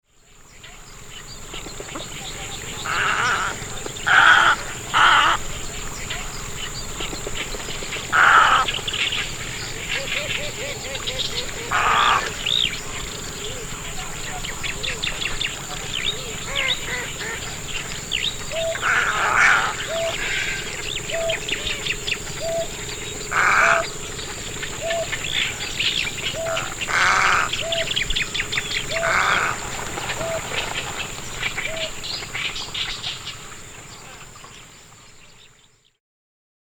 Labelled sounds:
Little Egret (Egretta garzetta)
- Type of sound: call
- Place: Candaba Marshes, Luzon, Philippines
- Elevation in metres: 50